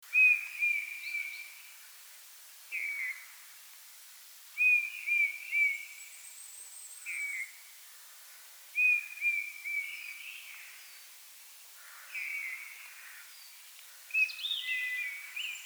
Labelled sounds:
Eurasian Bullfinch (Pyrrhula pyrrhula)
- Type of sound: call, dialect, song
- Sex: female, male
- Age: adult
- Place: Flachtenbergmoor, near Gut Kerschlach, Weilheim-Schongau, Oberbayern, Bayern, Germany
- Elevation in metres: 700
- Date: 2020-03-29 08:51
- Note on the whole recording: this morning at least 10 Bullfinches were very active by calling and singing. In this area Bullfinches mostly seem to sing two very fine special motives, consisting of three descending elements or a sound leap with two elements. Really like a dialect! From 2:59 "Dohlenrufe" of an even very active Black Woodpecker (similar Jackdaw calls). Short cut wih songsonly: XC595638